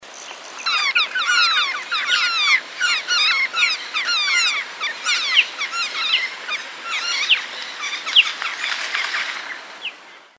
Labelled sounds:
Guira Cuckoo (Guira guira)
- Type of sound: flight call
- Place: Aquidauana, MS. Fazenda Aguapé, Brazil
- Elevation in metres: 128
- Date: 2004-07-16 10:40
- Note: Pasture with scattered trees. Several birds